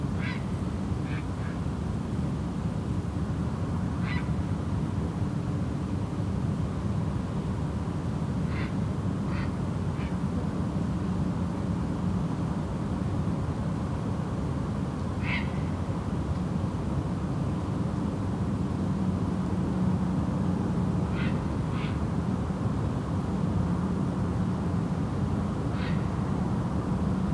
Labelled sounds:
Grey Heron (Ardea cinerea)
- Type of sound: nocturnal flight call
- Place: Kalmthout, Antwerpen, Vlaanderen, Belgium
- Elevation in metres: 20
- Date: 2020-09-12 02:00